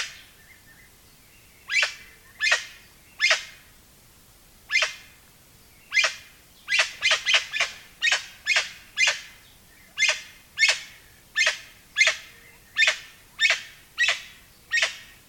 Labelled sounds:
Colombian Chachalaca (Ortalis columbiana)
- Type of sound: call